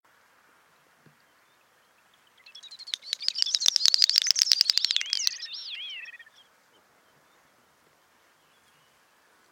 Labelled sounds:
Great Snipe (Gallinago media)
- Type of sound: song
- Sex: male
- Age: adult
- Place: Skjellbreid, Lierne Municipality, Trøndelag, Norway
- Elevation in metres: 650
- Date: 2020-06-20 23:10